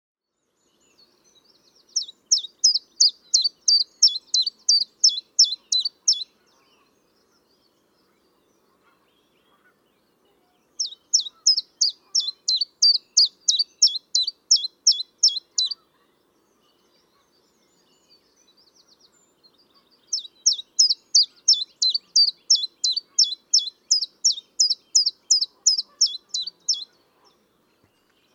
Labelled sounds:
Common Chiffchaff (Phylloscopus collybita)
- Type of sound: song
- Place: Mechels Broek, Mechelen, Antwerpen, Belgium
- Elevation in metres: 0
- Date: 2020-04-16 07:40